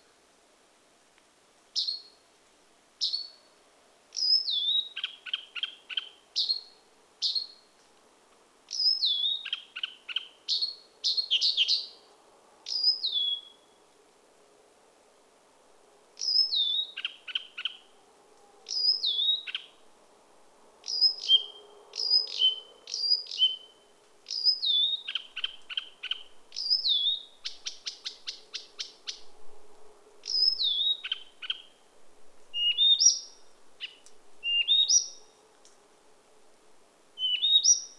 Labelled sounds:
Blyth's Reed Warbler (Acrocephalus dumetorum)